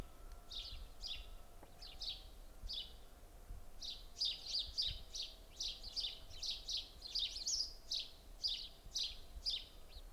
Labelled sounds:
House Sparrow (Passer domesticus)
- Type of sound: duet, song
- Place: Arrondissement de Quimper (near Scaër), Finistère, Bretagne, France
- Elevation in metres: 200
- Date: 2023-03-05 11:03